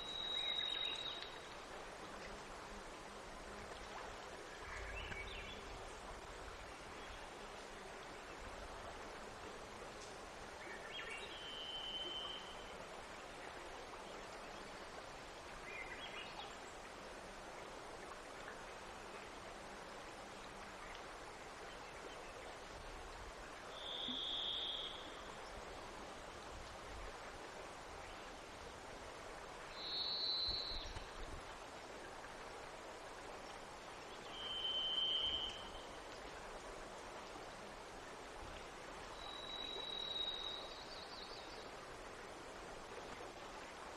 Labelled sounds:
Varied Thrush (Ixoreus naevius)
- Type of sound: song